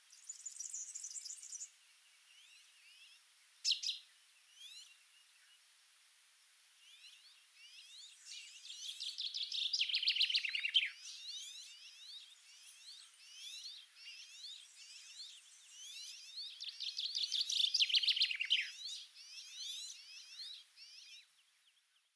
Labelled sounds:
Common Chaffinch (Fringilla coelebs)